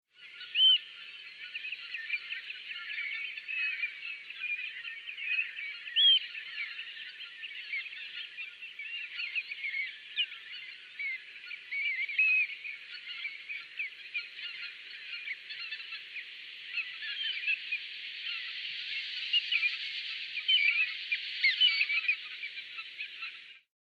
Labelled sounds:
European Golden Plover (Pluvialis apricaria)
- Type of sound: call
- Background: (Achtergrond: Ganzen)
- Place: Uitkerkse polders, West-Vlaanderen, Belgium
- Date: 2007-11-24 08:35
- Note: Large group flying over, only a few calling